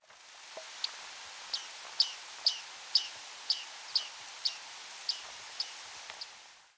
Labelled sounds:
Bearded Reedling (Panurus biarmicus)
- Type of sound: call
- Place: Häädemeeste Parish, Pärnu County, Estonia
- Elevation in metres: 0
- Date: 2021-07-24 06:30